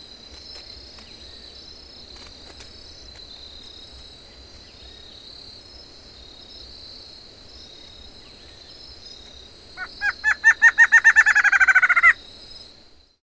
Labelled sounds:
Chestnut-backed Antshrike (Thamnophilus palliatus)